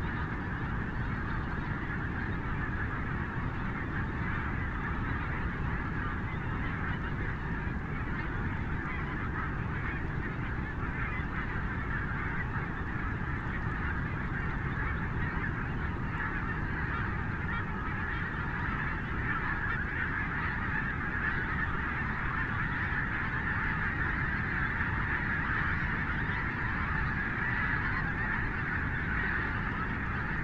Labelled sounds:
Pink-footed Goose (Anser brachyrhynchus)